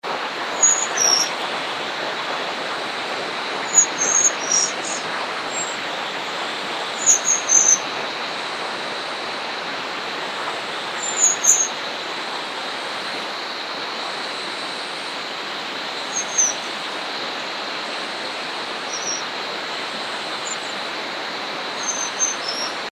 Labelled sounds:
Small Niltava (Niltava macgrigoriae)
- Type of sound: song
- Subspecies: signata
- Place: Jigme Dorji National Park, Tashitang, Bhutan
- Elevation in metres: 1700
- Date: 2012-11-05 09:00
- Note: Close to the river so loads of water noise. Same bird as XC115680